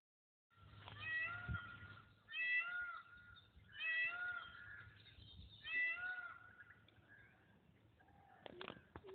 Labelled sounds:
Indian Peafowl (Pavo cristatus)
- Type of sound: call, song
- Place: Namakkal, Tamil Nadu, India
- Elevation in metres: 200
- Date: 2017-05-13 07:30
- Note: An adult male in a group calling out